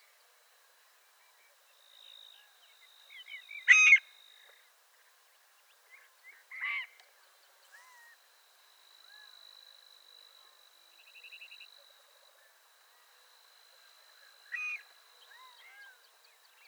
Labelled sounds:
Scaled Quail (Callipepla squamata)